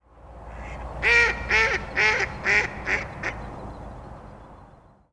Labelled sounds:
Mallard (Anas platyrhynchos)
- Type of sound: call
- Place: Laguna de Villadangos (near Villadangos del Paramo), León, Castilla y León, Spain
- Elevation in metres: 900
- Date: 2024-01-23 18:50